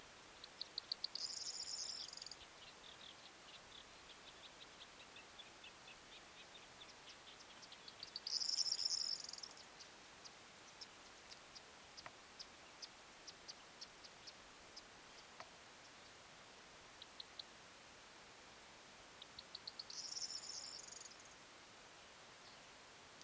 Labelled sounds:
Corn Bunting (Emberiza calandra)
- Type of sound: song
- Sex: male
- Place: Riyadh, Riyadh Province, Saudi Arabia
- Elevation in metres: 480
- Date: 2021-05-07 08:30